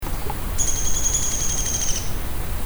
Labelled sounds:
Downy Woodpecker (Dryobates pubescens)
- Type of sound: rattle
- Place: UBC campus, north shore, Vancouver, BC, Canada
- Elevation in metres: 50
- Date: 2009-07-27 6:15